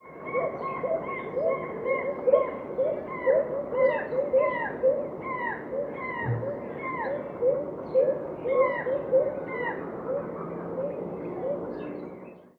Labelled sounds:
Blue-capped Motmot (Momotus coeruliceps)
- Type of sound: call
- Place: Santuario Bosque de Niebla, Mexico
- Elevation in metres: 1400
- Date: 2016-04-12 07:00